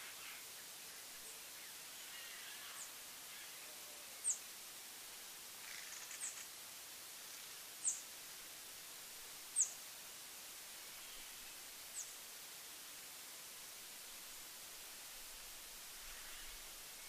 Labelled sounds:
Mistle Thrush (Turdus viscivorus)